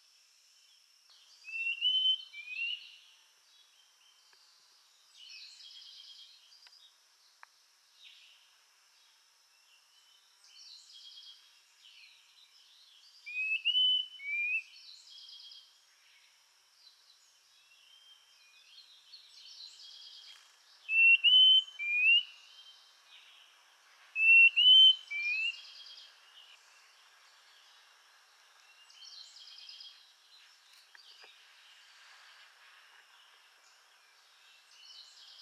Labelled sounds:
Greater Pewee (Contopus pertinax)